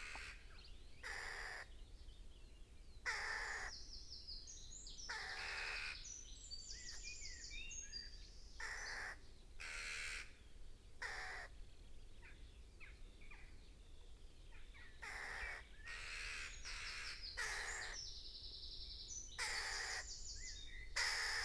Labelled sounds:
Western Jackdaw (Coloeus monedula)
- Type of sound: call